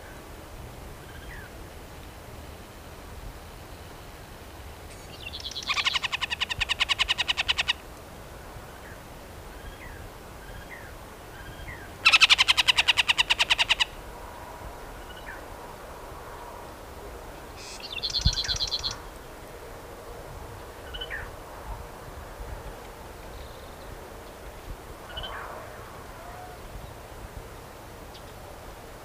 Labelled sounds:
Cinereous Harrier (Circus cinereus)
- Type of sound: alarm call (female)